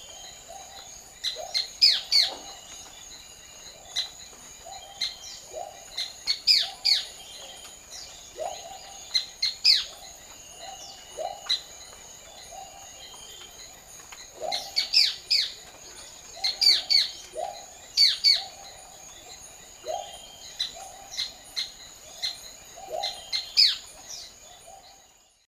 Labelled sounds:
Grey-capped Flycatcher (Myiozetetes granadensis)
- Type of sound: song